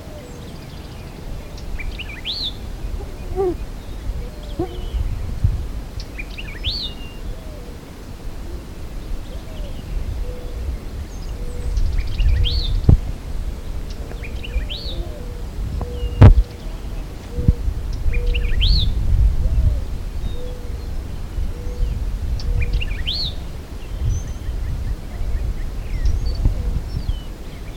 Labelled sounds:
White-eyed Vireo (Vireo griseus)
- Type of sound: song